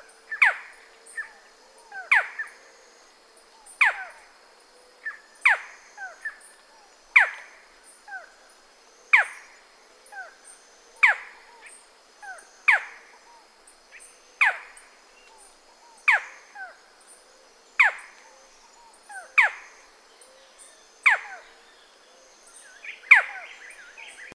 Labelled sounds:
Barred Forest Falcon (Micrastur ruficollis)
- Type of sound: chamado